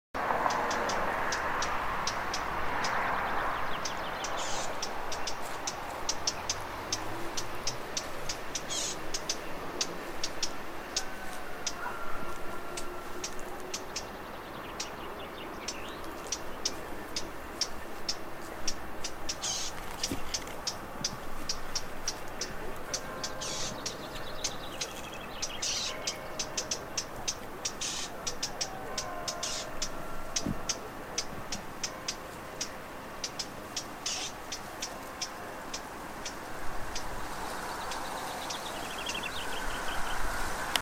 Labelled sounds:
Eurasian Blackcap (Sylvia atricapilla)
- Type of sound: alarm call
- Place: Zonhoven, Limburg, Vlaanderen, Belgium
- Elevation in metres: 40
- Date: 2020-04-21 19:59
- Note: Song was coming from a bird sitting in a hornbeam hedge just next to our garden. Recording was made from a short distance, but we never got to see the bird. Solved with the forum help of Frank Pierik